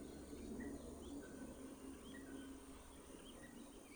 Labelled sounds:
Shear-tailed Grey Tyrant (Muscipipra vetula)
- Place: SP-125 Rod. Oswaldo Cruz, km 78, 3 norte - Parque Estadual Serra do Mar, São Luiz do Paraitinga, São Paulo, Brazil
- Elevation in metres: 950
- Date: 2021-01-07 13:30